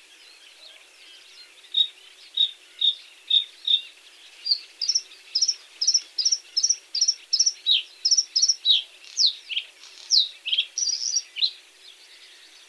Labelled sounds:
Bluethroat (Luscinia svecica)
- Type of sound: song